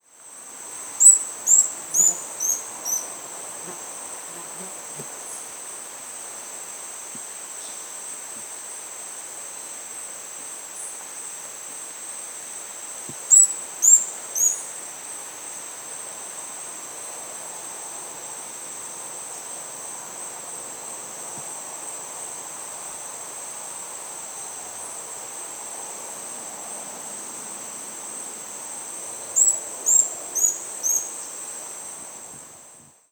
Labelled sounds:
Golden-spangled Piculet (Picumnus exilis)
- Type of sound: song
- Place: Roura, Montagne des Chevaux, French Guiana
- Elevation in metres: 110
- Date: 2020-03-01 10:00